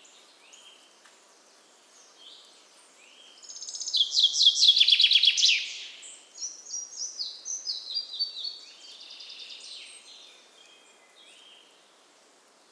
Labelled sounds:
Common Chaffinch (Fringilla coelebs)
- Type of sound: song